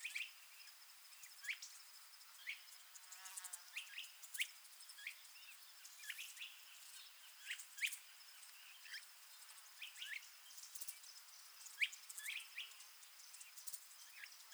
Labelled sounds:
Brown-crested Flycatcher (Myiarchus tyrannulus)
- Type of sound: call